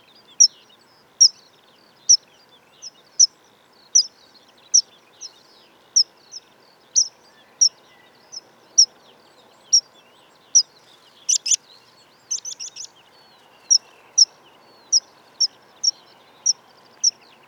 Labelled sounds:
Meadow Pipit (Anthus pratensis)
- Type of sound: alarm call